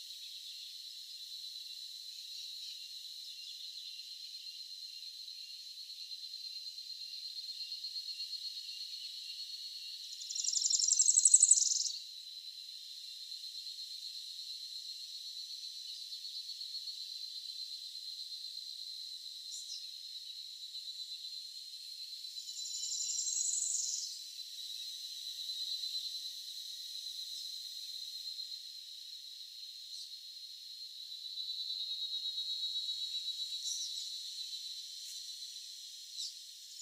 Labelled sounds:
Tropical Parula (Setophaga pitiayumi)
- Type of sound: song